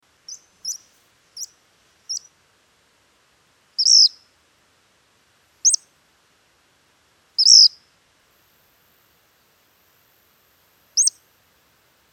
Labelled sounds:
Black Phoebe (Sayornis nigricans)
- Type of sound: call, song
- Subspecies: angustirostris
- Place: Tandayapa Valley, Pichincha, Ecuador
- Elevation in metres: 1700
- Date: 2010-09-05 10:00